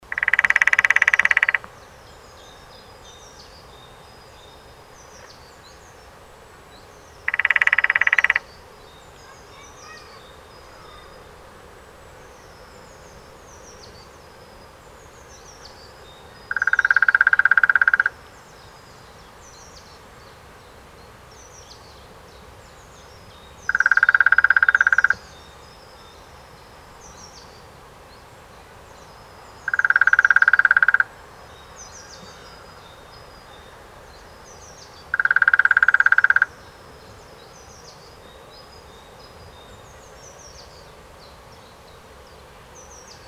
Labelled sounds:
Lesser Spotted Woodpecker (Dryobates minor)
- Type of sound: drumming
- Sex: male
- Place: Warszawa (near Warsaw), Warszawa, Masovian Voivodeship, Poland
- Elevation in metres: 80
- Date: 2013-04-12 11:00
- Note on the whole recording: Bird experimenting with 3 different types of "instruments" on the same tree on the end returning to the "best"